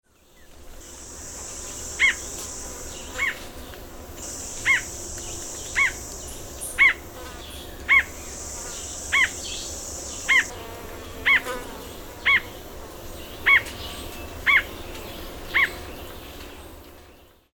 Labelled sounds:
Plain Antvireo (Dysithamnus mentalis)
- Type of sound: call
- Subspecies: aequatorialis
- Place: Guayas: Cerro Blanco, Ecuador
- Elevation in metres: 300